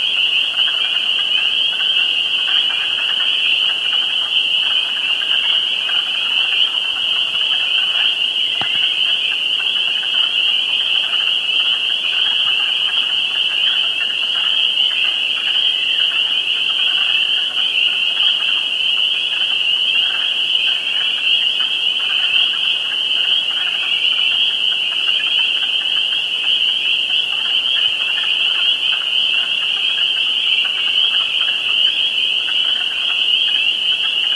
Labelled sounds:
Wood Frog (Boreorana sylvatica)
- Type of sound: advertisement call